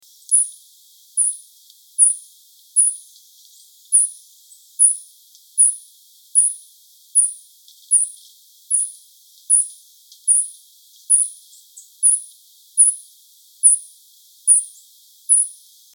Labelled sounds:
Speckled Hummingbird (Adelomyia melanogenys)
- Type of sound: song
- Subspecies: aeneosticta
- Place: Paso de Choroni, Aragua, Venezuela
- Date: 2006-12-24 07:40